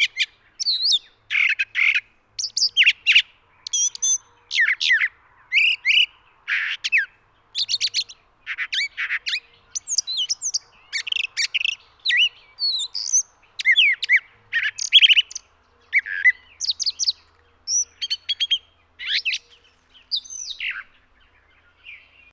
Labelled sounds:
Brown Thrasher (Toxostoma rufum)
- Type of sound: song